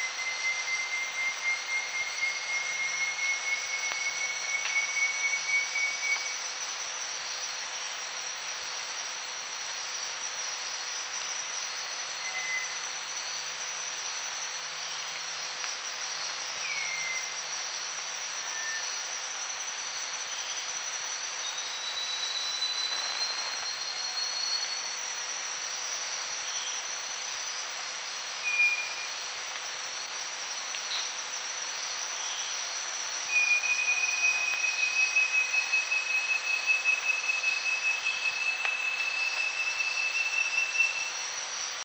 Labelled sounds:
Southern Nightingale-Wren (Microcerculus marginatus)
- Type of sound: song